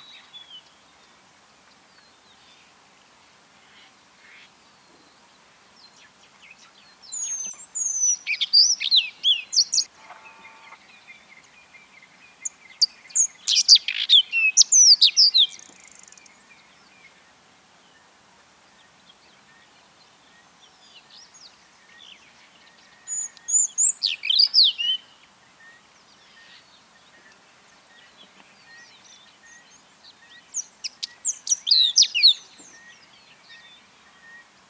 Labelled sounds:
Sabota Lark (Calendulauda sabota)
- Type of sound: song